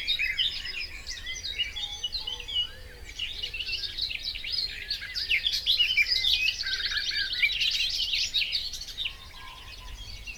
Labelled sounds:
Garden Warbler (Sylvia borin)
- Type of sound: song